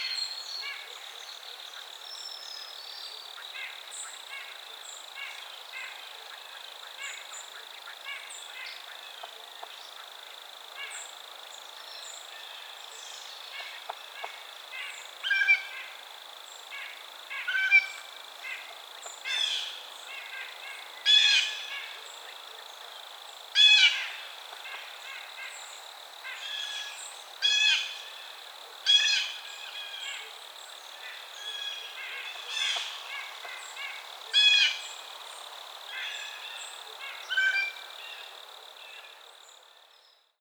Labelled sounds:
Blue Jay (Cyanocitta cristata)
- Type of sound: call